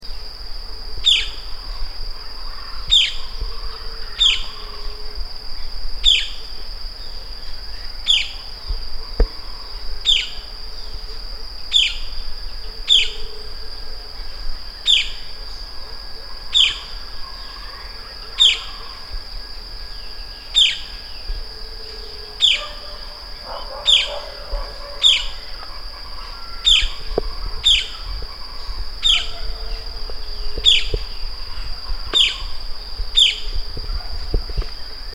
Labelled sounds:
Boat-billed Flycatcher (Megarynchus pitangua)
- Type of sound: call
- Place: Chiapas, Mexico
- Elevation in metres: 320
- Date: 2013-02-23 06:30
- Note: bird perched before sunrise, calling